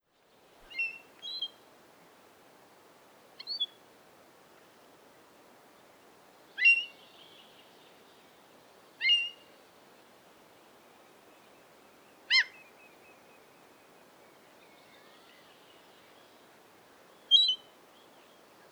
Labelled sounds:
Common Gull (Larus canus)
- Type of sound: call
- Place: Matsalu National Park, Ridala Parish, Läänemaa, Estonia
- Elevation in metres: 0
- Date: 2021-05-18 10:00
- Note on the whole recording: High whistles and other calls at a nest site. HPF NR